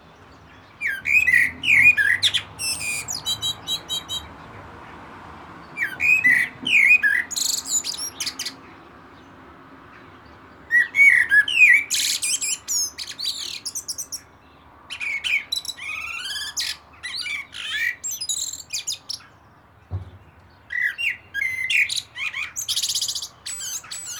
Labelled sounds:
Common Blackbird (Turdus merula)
- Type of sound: song